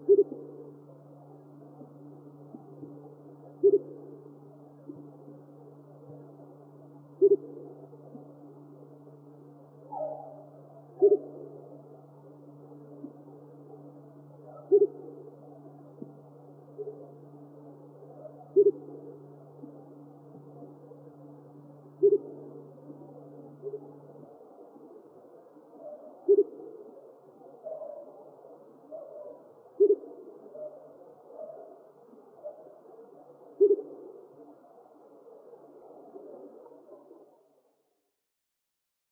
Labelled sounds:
Andean Motmot (Momotus aequatorialis)
- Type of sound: song